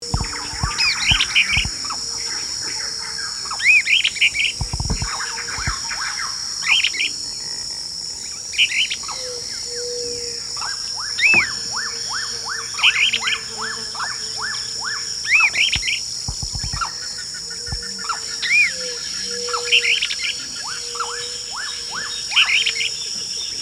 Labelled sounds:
Large Elaenia (Elaenia spectabilis)
- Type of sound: song
- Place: Fazenda Santa Tereza, Rio Pixaim, Mato Grosso, Brazil
- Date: 2009-04-14 06:20